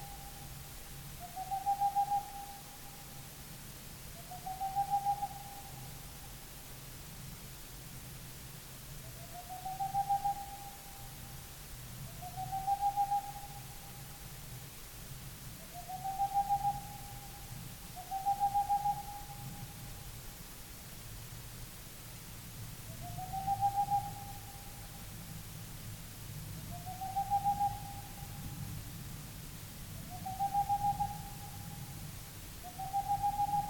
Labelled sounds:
Boreal Owl (Aegolius funereus)
- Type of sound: song